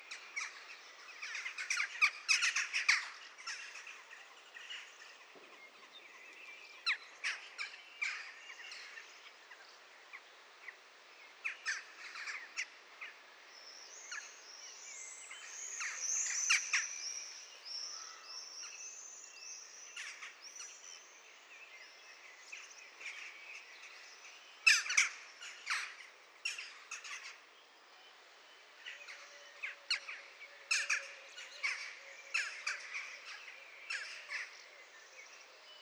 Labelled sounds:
Western Jackdaw (Coloeus monedula)
- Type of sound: call
- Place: Arrondissement de Rouen (near Rives-en-Seine), Seine-Maritime, Normandie, France
- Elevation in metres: 10
- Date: 2022-05-20 21:22
- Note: Tascam DR05X and Dodtronic parabole